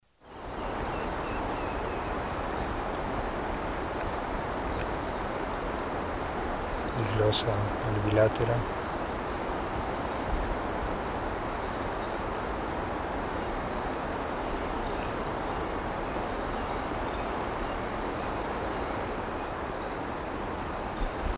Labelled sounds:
White-sided Flowerpiercer (Diglossa albilatera)
- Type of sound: song
- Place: Finca La Carbonera (canon del rio Toche), Tolima, Colombia
- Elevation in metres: 2900
- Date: 1998-11-05 16:30